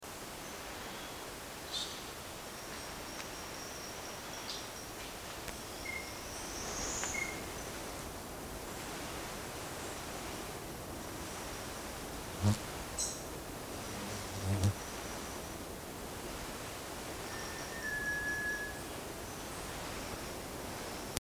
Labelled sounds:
Black Solitaire (Entomodestes coracinus)
- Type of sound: song
- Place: Narino; El Pangan Nature Reserve, near Junin, Colombia
- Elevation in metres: 1200
- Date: 2008-02-22
- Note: Previously published on AVoCet as AV10390. Certainty: 100%. ID determined by: not specifically indicated; recordist normally sees birds recorded and indicates if any question; matches XC cuts. GPS: wikimapia. could include calls